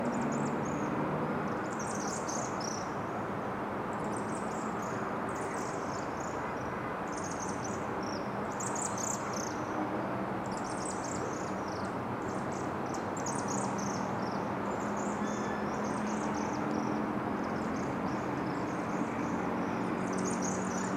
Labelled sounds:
Vaux's Swift (Chaetura vauxi)
- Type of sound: flight call
- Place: Guatemala City, Guatemala
- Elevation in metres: 1500
- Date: 2015-03-13 17:30
- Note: Noise from the city in the background